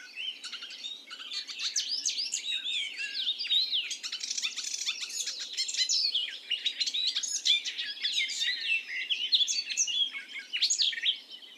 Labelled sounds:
Common Rosefinch (Carpodacus erythrinus)
- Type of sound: song